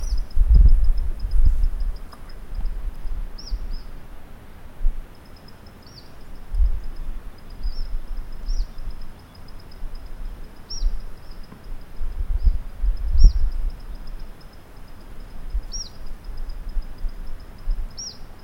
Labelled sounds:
Scarlet-tufted Sunbird (Nectarinia johnstoni)
- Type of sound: call
- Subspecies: dartmouthi
- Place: Rwenzori Mountains, Western Region, Uganda
- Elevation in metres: 3425
- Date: 2023-06-28 11:00